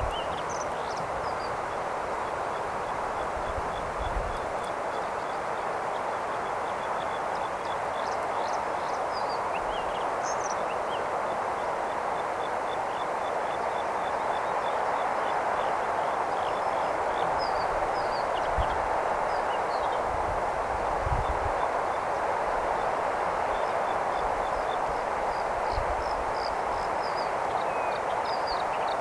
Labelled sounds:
Bluethroat (Luscinia svecica)
- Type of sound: song